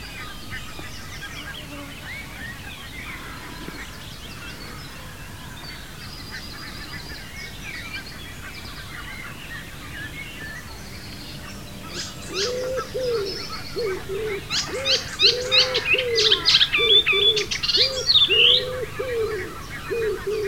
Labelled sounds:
Icterine Warbler (Hippolais icterina)
- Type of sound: song